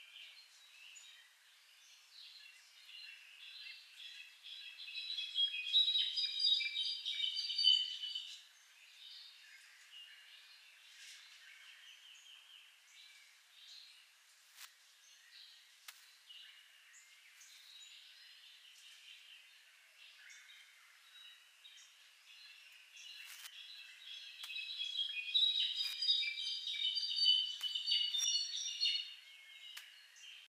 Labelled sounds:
Brown-backed Solitaire (Myadestes occidentalis)
- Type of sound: song